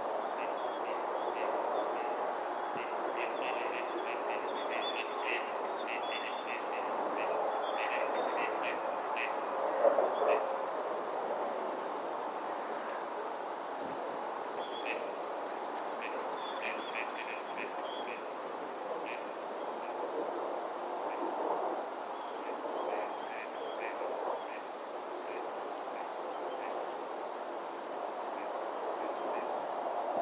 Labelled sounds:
Gadwall (Mareca strepera)
- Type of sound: nocturnal flight call